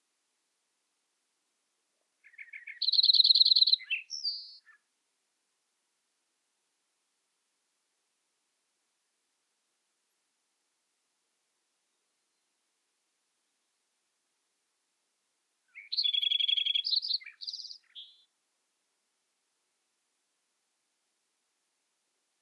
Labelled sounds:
Lincoln's Sparrow (Melospiza lincolnii)
- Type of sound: song